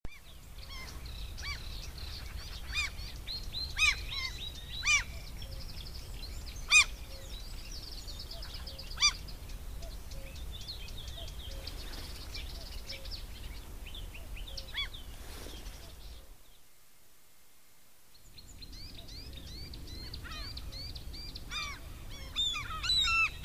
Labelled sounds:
Common Gull (Larus canus)
- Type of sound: call
- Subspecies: canus
- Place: Dune reserve near Castricum, Noord-Holland, Netherlands
- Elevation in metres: 0
- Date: 2002-05-31 08:30
- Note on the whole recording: Two cuts of birds flying over